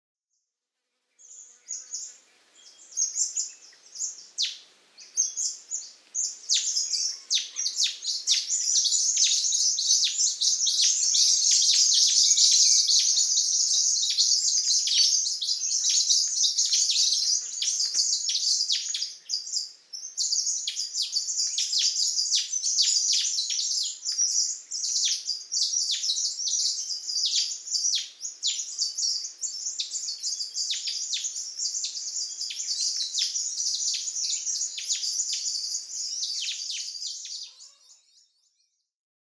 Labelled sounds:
New Holland Honeyeater (Phylidonyris novaehollandiae)
- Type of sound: alarm call, call
- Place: Barren Grounds, New South Wales, Australia
- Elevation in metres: 600
- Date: 2012-10-16 06:30